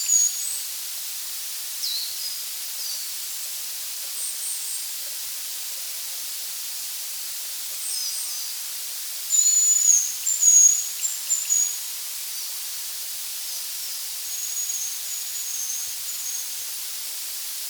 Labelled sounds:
Hazel Grouse (Tetrastes bonasia)
- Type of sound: song